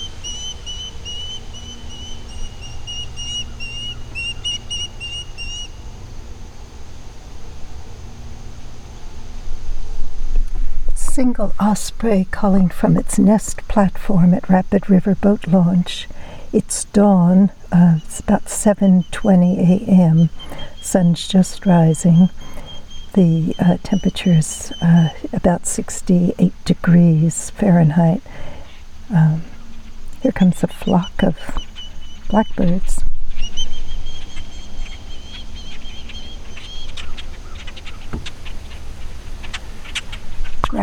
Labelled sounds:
Western Osprey (Pandion haliaetus)
- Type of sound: call